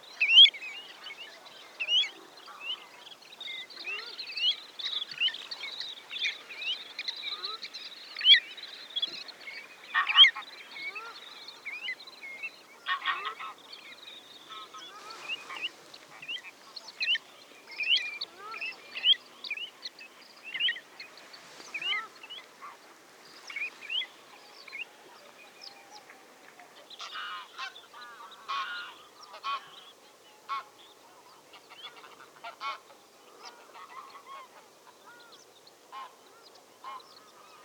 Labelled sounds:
Curlew Sandpiper (Calidris ferruginea)
- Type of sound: flight call